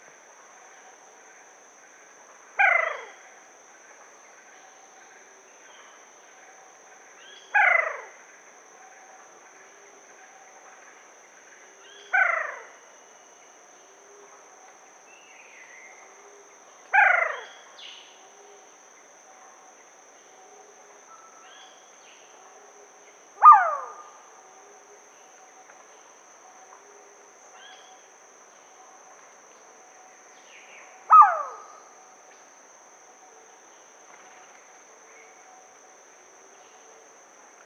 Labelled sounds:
Malayan Banded Pitta (Hydrornis irena)
- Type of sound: song